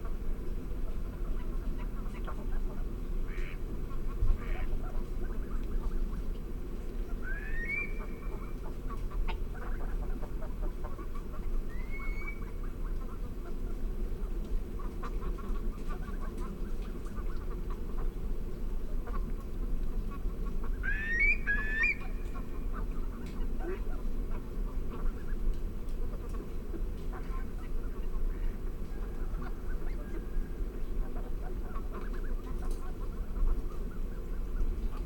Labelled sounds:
Greylag Goose (Anser anser)
- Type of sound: call